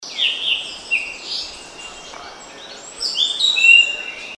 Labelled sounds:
Ashy Drongo (Dicrurus leucophaeus)
- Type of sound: song
- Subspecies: hopwoodi
- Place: Mongar, Bhutan
- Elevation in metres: 1600
- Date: 2012-11-20 10:00